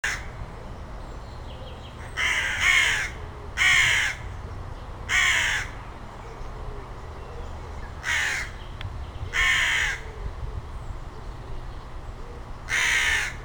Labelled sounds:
Hooded Crow (Corvus cornix)
- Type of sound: alarm call
- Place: Simferopol, Ukraine
- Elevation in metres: 260
- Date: 2018-06-07 10:30